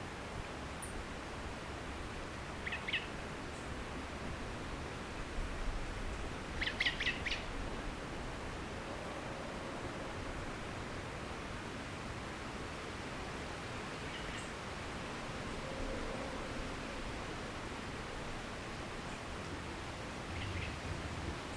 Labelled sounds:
Palmchat (Dulus dominicus)
- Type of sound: call